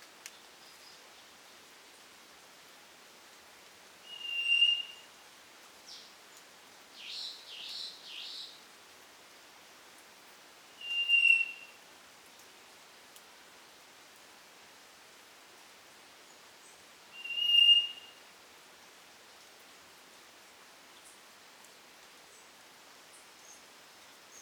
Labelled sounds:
Black Pitohui (Melanorectes nigrescens)
- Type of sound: call